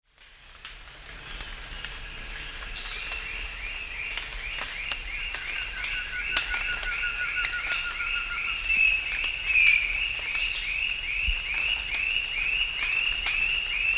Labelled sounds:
Black-breasted Puffbird (Notharchus pectoralis)
- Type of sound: song
- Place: Esmeraldas: La Pampa near Cayapas-Mataje Ecological Reserve, Ecuador
- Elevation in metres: 5
- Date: 1999-12-15